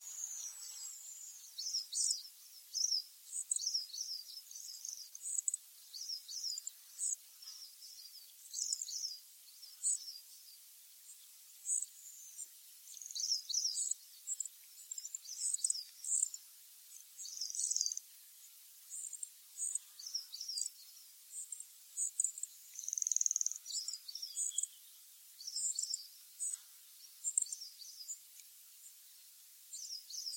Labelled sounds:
White-throated Redstart (Phoenicurus schisticeps)
- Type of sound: call
- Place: Qinghai; Nanqian Forest, China
- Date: 2005-06-14
- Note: Previously published on AVoCet as AV4281. Certainty: seen. ID determined by: 100%. Age: (determined by plumage). GPS: Threatened Birds of Asia. Habitat: on steep sparsely vegetated area of spruce forest with shrubs. the grasshopper-like noises high-pass filter 6000kHz